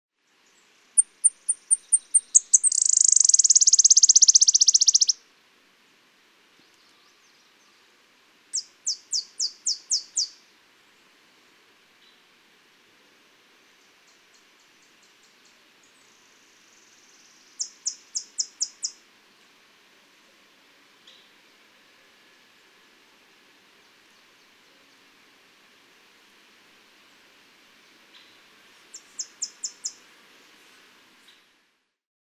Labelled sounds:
Gansu Leaf Warbler (Phylloscopus kansuensis)
- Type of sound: call, song
- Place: Dongxia forest reserve, NE of Xining, Qinghai, China
- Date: 2019-07-05 10:30